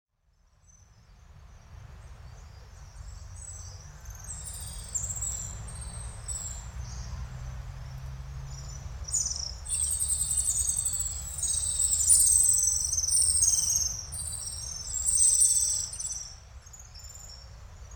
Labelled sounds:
Little Swift (Apus affinis)
- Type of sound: begging call, flight call
- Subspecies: galilejensis
- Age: adult, juvenile
- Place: Costa Noroeste (near Chipiona), Cádiz, Andalucía, Spain
- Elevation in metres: 0
- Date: 2018-09-10
- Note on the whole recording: Grabación realizada en el lugar de reproducción al anochecer cuando los vencejos desarrollan actividad crepuscular antes de acomodarse en sus nidos para dormir. El lugar es muy ruidoso y aunque la grabación ha sido filtrada quedan impurezas sonoras. Colonia de cría ubicada en el edificio de una lonja bajo un porche donde ocupan cajas colocadas para ellos y nidos de avión común